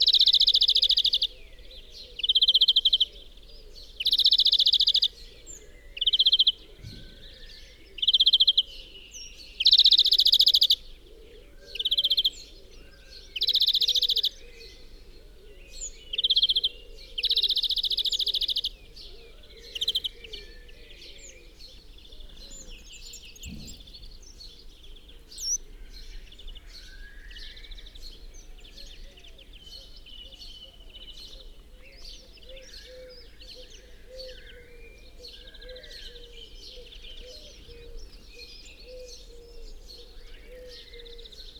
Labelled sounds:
European Greenfinch (Chloris chloris)
- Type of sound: call